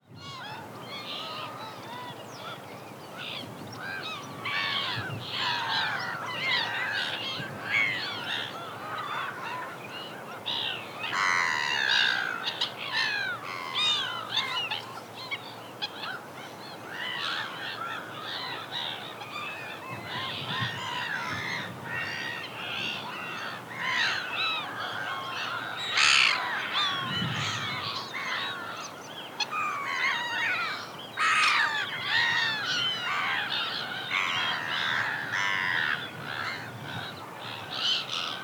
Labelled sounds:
Black-headed Gull (Chroicocephalus ridibundus)
- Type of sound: call, song
- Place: Salinas da Ribeira do Almargem, Tavira, Faro, Portugal
- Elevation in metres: 0
- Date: 2021-03-17 10:31